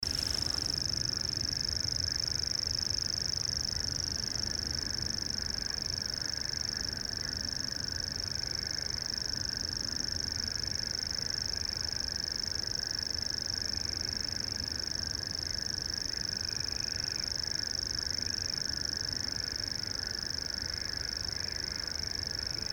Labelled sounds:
Common Grasshopper Warbler (Locustella naevia)
- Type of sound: song
- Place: Egmond-Binnen, Bergen, Noord-Holland, Netherlands
- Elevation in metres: 10
- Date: 2019-06-18 00:15